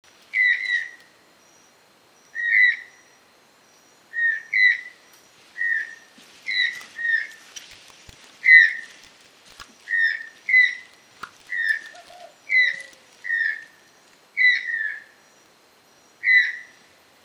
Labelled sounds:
Channel-billed Toucan (Ramphastos vitellinus)
- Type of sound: song
- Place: Porto Franco, Maranhão Ecopousada Brasil, Brazil
- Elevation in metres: 280
- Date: 2018-07-11 17:53